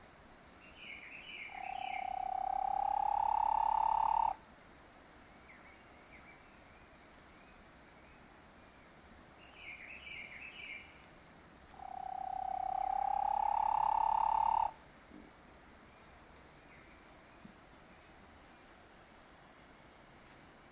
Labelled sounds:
White-breasted Tapaculo (Eleoscytalopus indigoticus)
- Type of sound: song
- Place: Above Blumenau, Santa Catarina, Brazil
- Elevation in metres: 420
- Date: 2012-01-29 7:35
- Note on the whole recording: After playback. Distance to mic. 2m. Watched singing 0.9m off ground facing out of small knot in live tree trunk